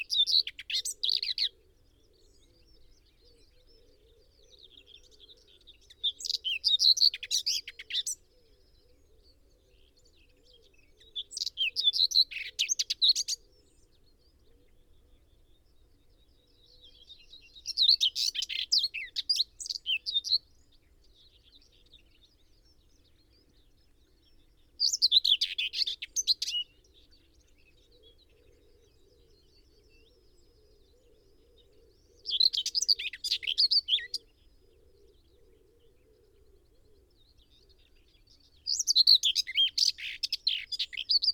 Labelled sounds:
Common Whitethroat (Curruca communis)
- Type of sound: song